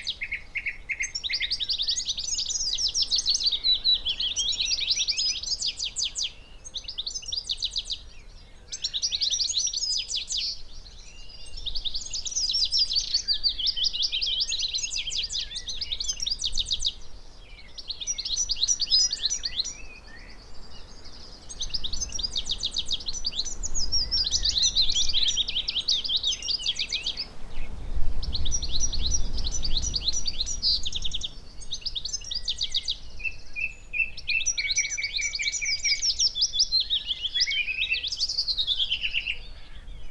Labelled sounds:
European Goldfinch (Carduelis carduelis)